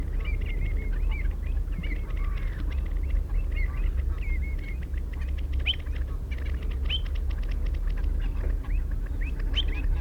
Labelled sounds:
Pied Avocet (Recurvirostra avosetta)
- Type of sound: call
- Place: Suffolk Coastal District (near Gedgrave), Suffolk, England, United Kingdom
- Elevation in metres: 0
- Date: 2000-04-22
- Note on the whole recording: Avocet calls soundscape ... Belpers Lagoon ... RSPB Havergate Island ... not filtered ... parabolic ... downloaded in mono ... background noise ... recorded mid morning